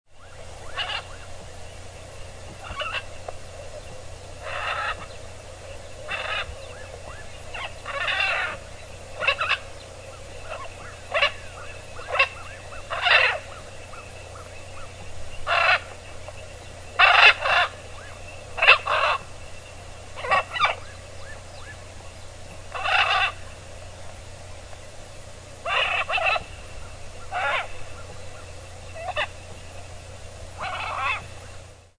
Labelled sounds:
Blue-and-yellow Macaw (Ara ararauna)
- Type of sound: call
- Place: Jayave, Madre de Dios, Peru
- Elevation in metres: 200
- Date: 2011-03-27 9:40
- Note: Two (probably in flight; not specified in my notes!)